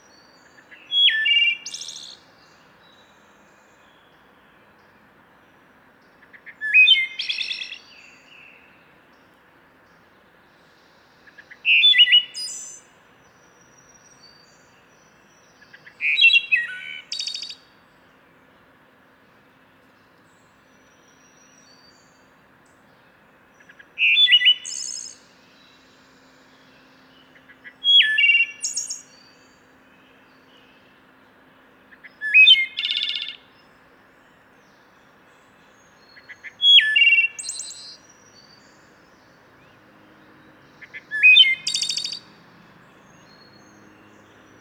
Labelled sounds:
Wood Thrush (Hylocichla mustelina)
- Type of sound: song